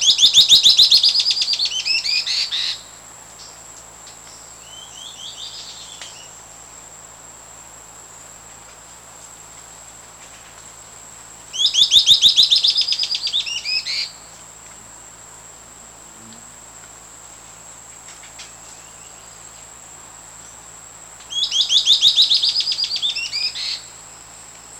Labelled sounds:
White-cheeked Antbird (Gymnopithys leucaspis)
- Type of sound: song